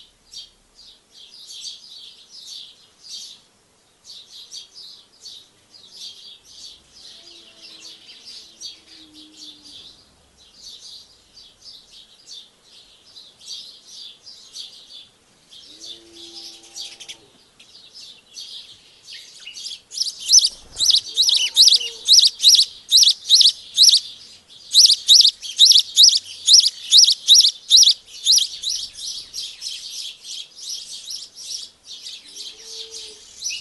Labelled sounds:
House Sparrow (Passer domesticus)